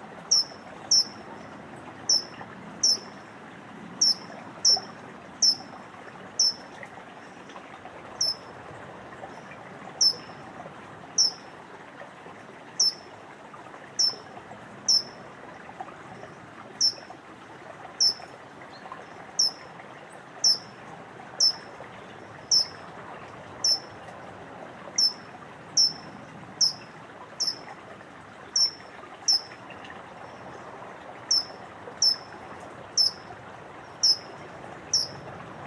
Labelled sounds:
Dunnock (Prunella modularis)
- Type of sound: call